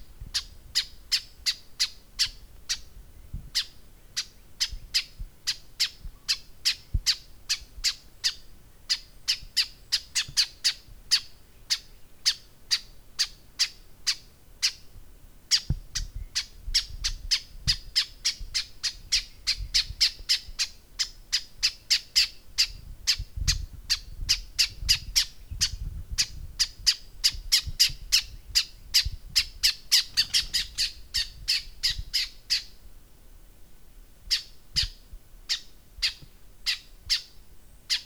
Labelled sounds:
Puerto Rican Tanager (Nesospingus speculiferus)
- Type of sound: scolds